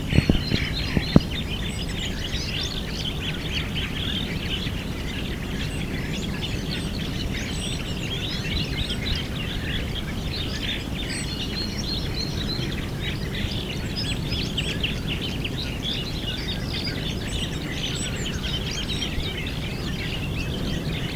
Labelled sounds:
Parrot Crossbill (Loxia pytyopsittacus)
- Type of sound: song